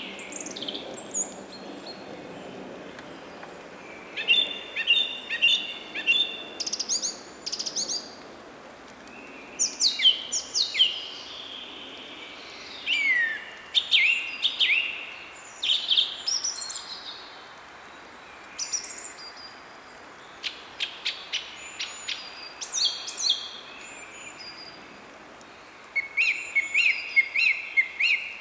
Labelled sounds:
Song Thrush (Turdus philomelos)
- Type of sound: song